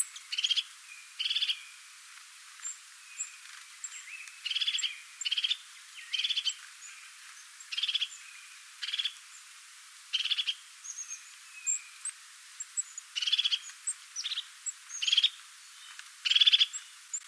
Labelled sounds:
European Crested Tit (Lophophanes cristatus)
- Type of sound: call